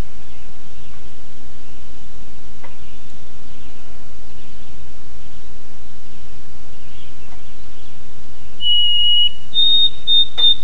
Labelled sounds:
White-throated Sparrow (Zonotrichia albicollis)